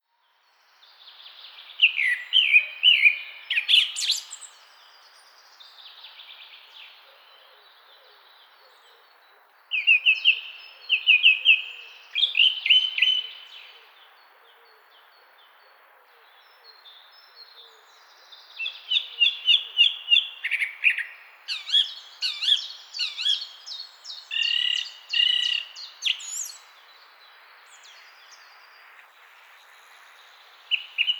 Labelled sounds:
Song Thrush (Turdus philomelos)
- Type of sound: song
- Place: Kongebroskoven, Middelfart, Middelfart Municipality, Region of Southern Denmark, Denmark
- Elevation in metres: 5
- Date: 2020-04-16 12:20